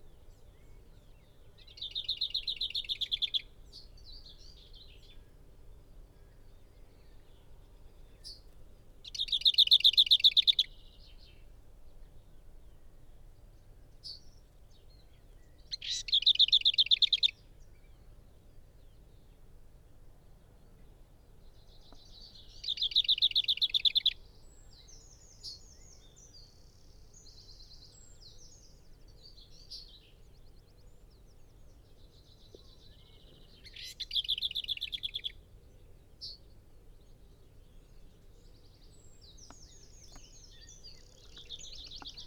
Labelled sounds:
Lesser Whitethroat (Curruca curruca)